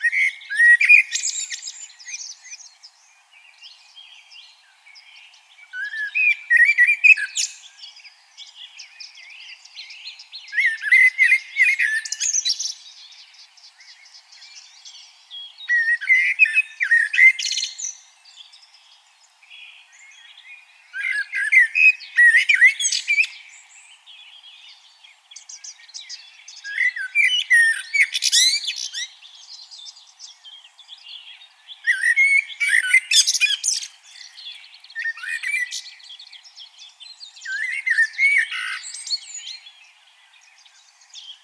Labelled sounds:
Common Blackbird (Turdus merula)
- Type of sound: song